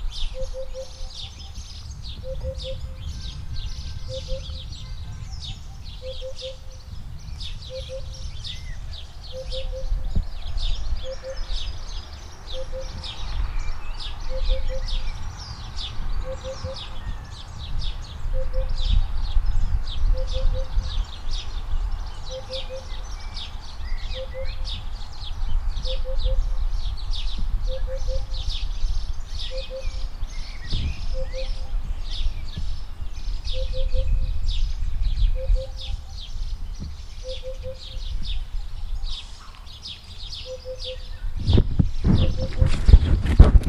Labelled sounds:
Eurasian Hoopoe (Upupa epops)
- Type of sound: song